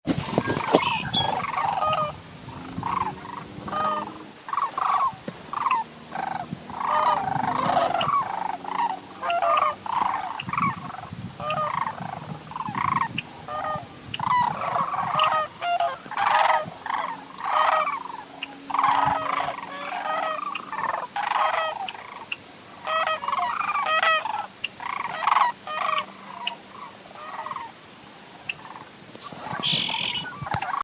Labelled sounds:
Sandhill Crane (Antigone canadensis)
- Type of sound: call, flight call
- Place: Monte Vista NWR, Rio Grande Co., Colorado, United States
- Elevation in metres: 2300
- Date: 2014-03-04 16:00
- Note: Small flock coming in to land amongst a massive flock of thousands on the ground. Amplified with Audacity